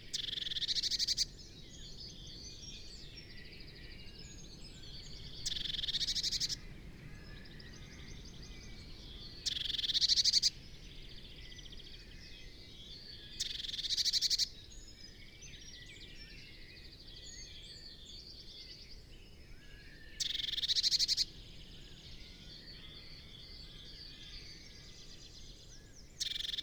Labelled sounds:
Eurasian Blue Tit (Cyanistes caeruleus)
- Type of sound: song